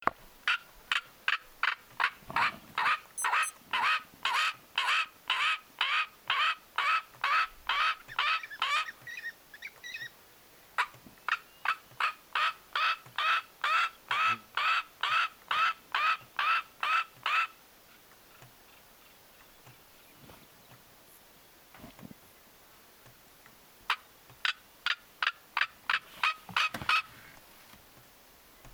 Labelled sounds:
Northern Black Korhaan (Afrotis afraoides)
- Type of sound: call
- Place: Vlakfontein gravel road, near Jagersfontein rd, Jagersfontein, Free State, South Africa
- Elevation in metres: 1300
- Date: 2019-02-09 09:00